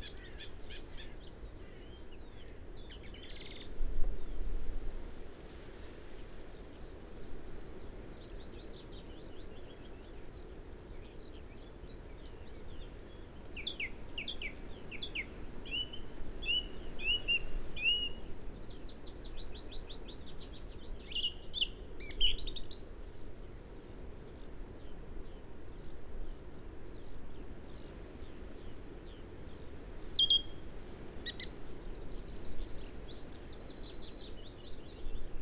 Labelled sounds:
Song Thrush (Turdus philomelos)
- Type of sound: song